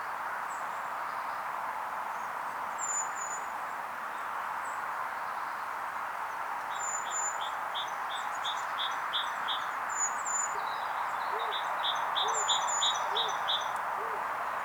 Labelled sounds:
Stock Dove (Columba oenas)
- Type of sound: song